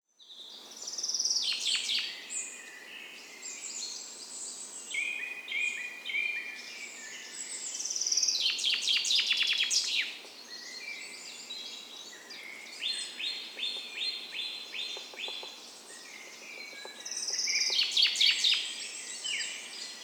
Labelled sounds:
Common Chaffinch (Fringilla coelebs)
- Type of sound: song
- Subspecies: transcaspia
- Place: Ziarat, Golestan Province, Iran
- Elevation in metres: 1200
- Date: 2022-04-27 06:55